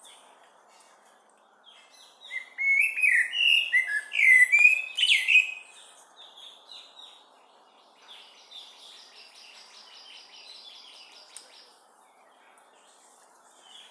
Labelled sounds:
Indian Blackbird (Turdus simillimus)
- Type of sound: song